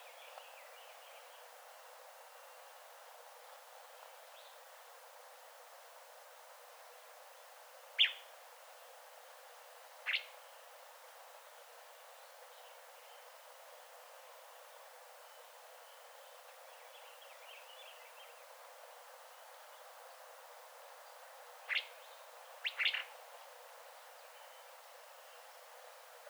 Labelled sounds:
Olivaceous Elaenia (Elaenia mesoleuca)